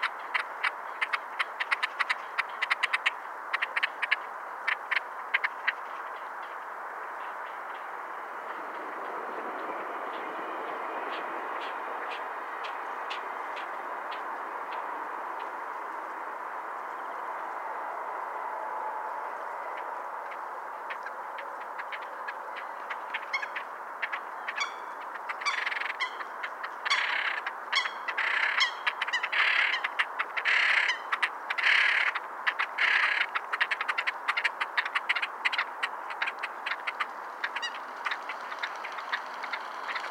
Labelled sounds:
Great Crested Grebe (Podiceps cristatus)